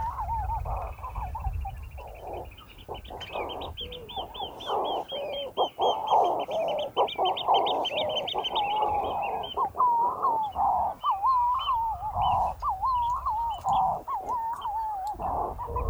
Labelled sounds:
Manx Shearwater (Puffinus puffinus)
- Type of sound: Nest burrow calls